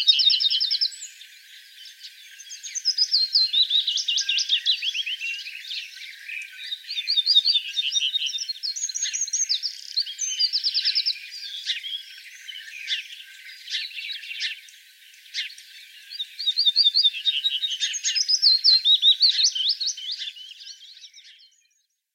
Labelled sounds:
Ortolan Bunting (Emberiza hortulana)
- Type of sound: song